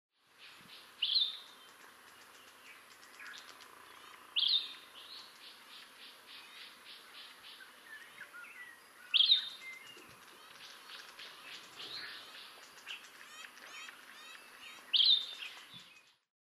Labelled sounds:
Sombre Greenbul (Andropadus importunus)